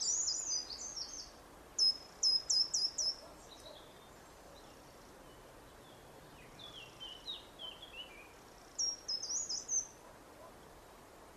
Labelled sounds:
Short-toed Treecreeper (Certhia brachydactyla)